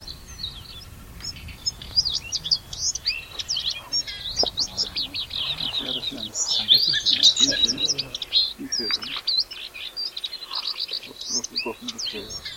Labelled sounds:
Przevalski's Redstart (Phoenicurus alaschanicus)
- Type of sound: song
- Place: Haixi, Qinghai, China
- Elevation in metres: 3300
- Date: 2014-07-03 09:30